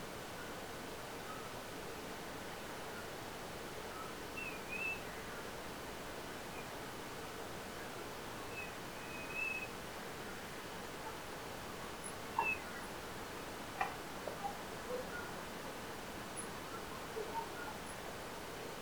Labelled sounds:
Grey Plover (Pluvialis squatarola)
- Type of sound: nocturnal flight call
- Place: Cuenca Alta del Manzanares (near Soto del Real), Madrid, Comunidad de Madrid, Spain
- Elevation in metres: 950
- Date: 2020-06-11 02:00